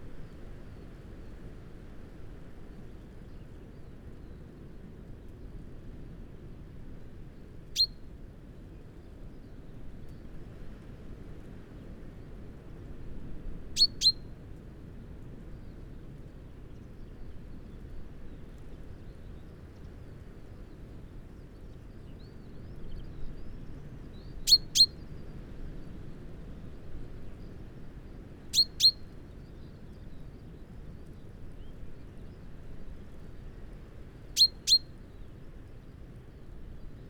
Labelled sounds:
Common Chaffinch (Fringilla coelebs)